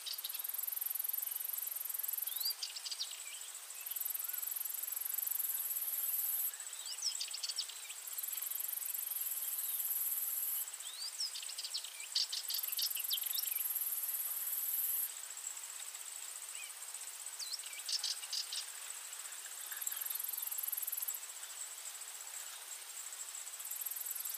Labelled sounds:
Sardinian Warbler (Curruca melanocephala)